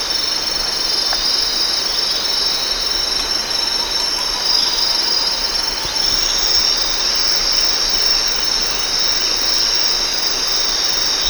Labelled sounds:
Rufescent Screech Owl (Megascops ingens)